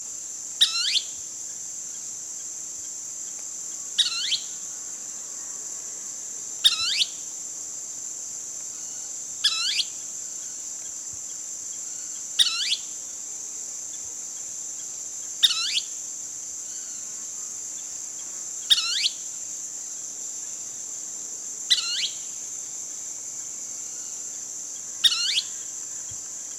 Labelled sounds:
Thick-billed Kingbird (Tyrannus crassirostris)
- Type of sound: call
- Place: San Blas area, Nayarit, Mexico
- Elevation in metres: 0
- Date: 2002-04-01 17:30
- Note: ID certainty 100%. (Archiv. tape 145 side A track 49 seq. A)